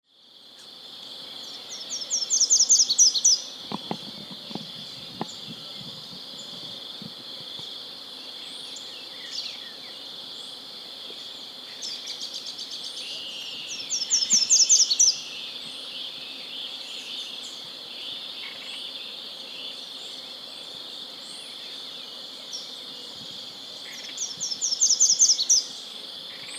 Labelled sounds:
Slate-throated Whitestart (Myioborus miniatus)
- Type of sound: song
- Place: Zumba, Zamora Chinchipe, Ecuador
- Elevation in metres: 1200
- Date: 2017-10-04 08:00